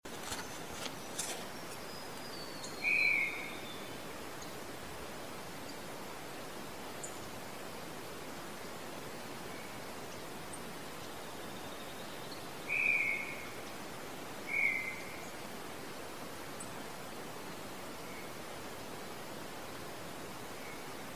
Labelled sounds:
Brown Tinamou (Crypturellus obsoletus)
- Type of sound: call
- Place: Sitio água da rainha, São Francisco de Paula, RS, Brazil
- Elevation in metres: 800
- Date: 2012-09-15 17:30